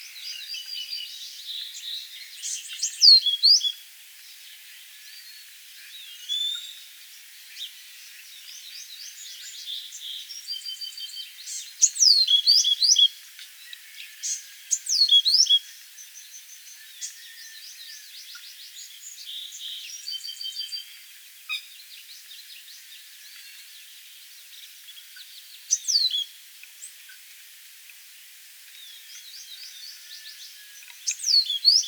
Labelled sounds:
Bewick's Wren (Thryomanes bewickii)
- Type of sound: call, song
- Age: adult
- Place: Tláhuac (near Ciudad de México), Ciudad de México, Mexico
- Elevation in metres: 2200
- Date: 2020-07-12 07:30